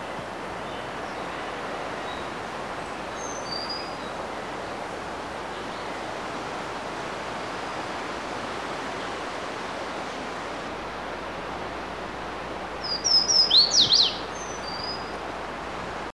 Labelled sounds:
Swainson's Warbler (Limnothlypis swainsonii)
- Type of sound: song